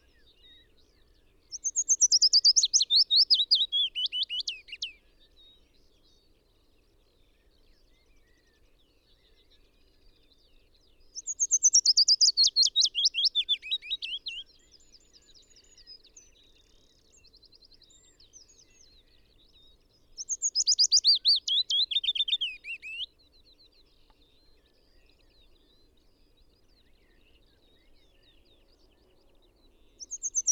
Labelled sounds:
Willow Warbler (Phylloscopus trochilus)
- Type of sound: song